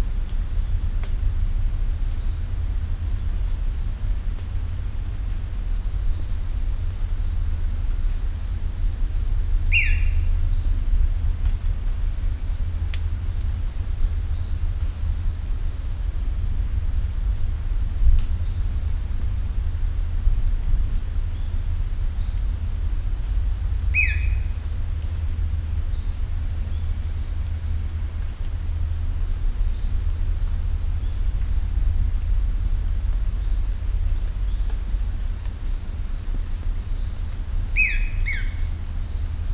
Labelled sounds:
Brownish Twistwing (Cnipodectes subbrunneus)
- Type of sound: song